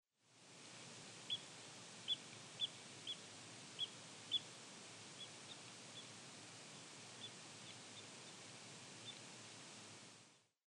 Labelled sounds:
Parrot Crossbill (Loxia pytyopsittacus)
- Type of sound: flight call
- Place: Hornbäcken, Östervåla area, Uppland, Sweden
- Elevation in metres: 70
- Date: 2013-03-16 06:05
- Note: Flight calls of a single bird